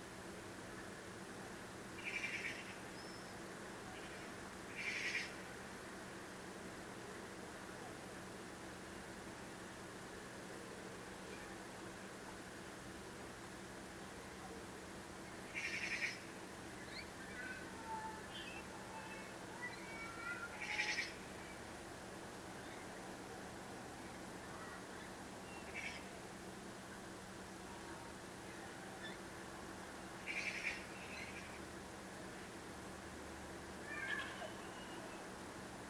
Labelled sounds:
Eurasian Magpie (Pica pica)